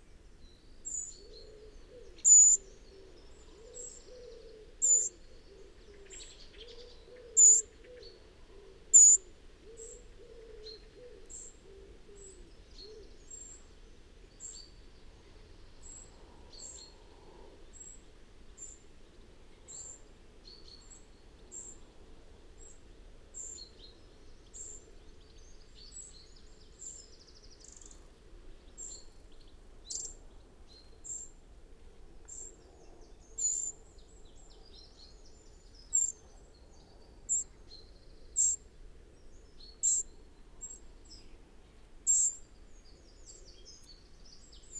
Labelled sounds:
Eurasian Wren (Troglodytes troglodytes)
- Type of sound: call